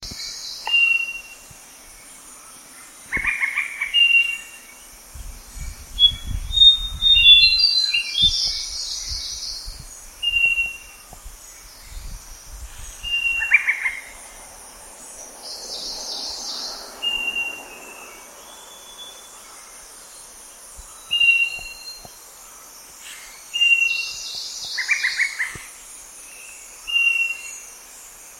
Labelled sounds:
Short-tailed Scimitar Babbler (Napothera danjoui)
- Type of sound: call, song
- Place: Trail to Mt Bidoup peak, Dalat, Vietnam
- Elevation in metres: 1600
- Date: 2017-03-19 09:00
- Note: behaves much more like a Wren Babbler and is in need of reclassification